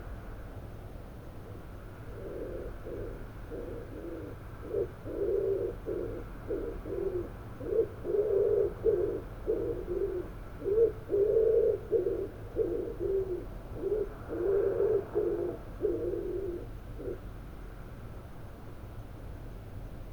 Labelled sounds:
Common Wood Pigeon (Columba palumbus)
- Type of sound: song
- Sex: male
- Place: Sevenum, Horst aan de Maas, Limburg, Netherlands
- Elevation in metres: 30
- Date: 2020-04-04 04:00